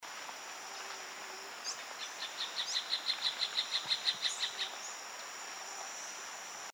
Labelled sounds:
Little Woodpecker (Veniliornis passerinus)
- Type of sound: song
- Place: Rio Chandless, Parque Estadual Chandless, Manoel Urbano, Acre, Brazil
- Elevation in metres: 200
- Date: 2008-02-17 14:00
- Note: DCB 603-11